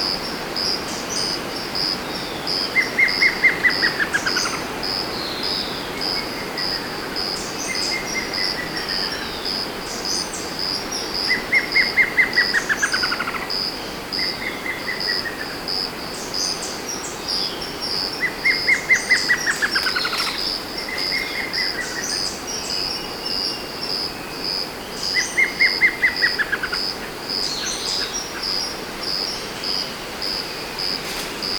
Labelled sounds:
Plain Antvireo (Dysithamnus mentalis)